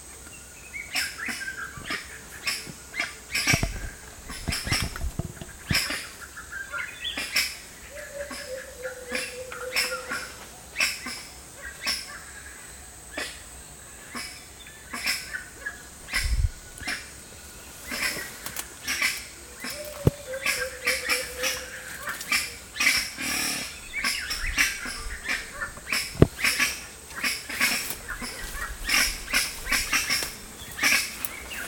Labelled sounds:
Crested Guineafowl (Guttera pucherani)
- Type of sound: song